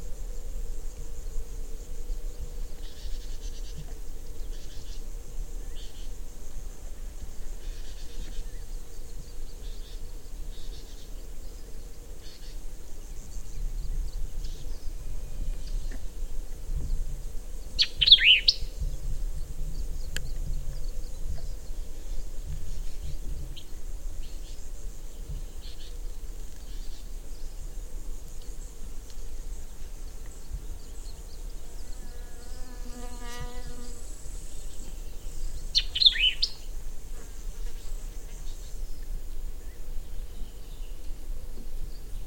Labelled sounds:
White-eyed Vireo (Vireo griseus)
- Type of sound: song